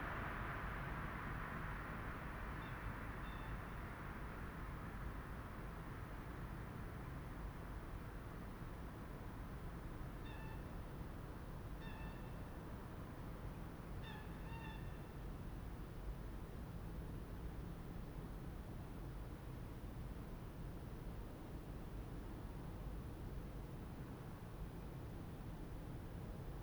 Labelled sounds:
Eurasian Coot (Fulica atra)
- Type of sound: flight call, nocturnal flight call
- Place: Dresden, Dresden, Sachsen, Germany
- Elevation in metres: 110
- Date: 2019-05-17 02:56